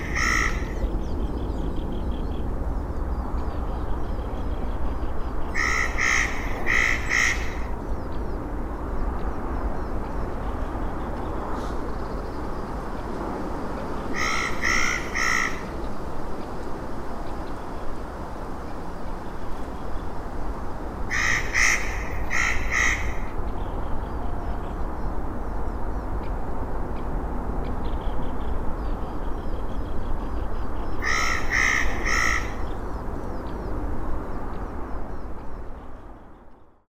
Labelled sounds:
Spotted Nutcracker (Nucifraga caryocatactes)
- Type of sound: call